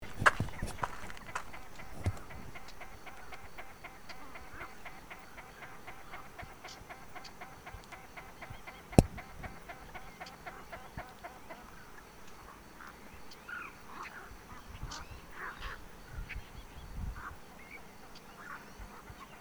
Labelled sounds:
African Snipe (Gallinago nigripennis)
- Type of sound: call
- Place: Marracuene, Maputo, Mozambique
- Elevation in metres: 10
- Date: 2018-05-17 05:30
- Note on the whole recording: Unknown call thought to be a bird subsewuntly identified by Lynette Rudman, Gregory Davies and Etienne Marais as the 'clucking' call of African Snipe only given on the ground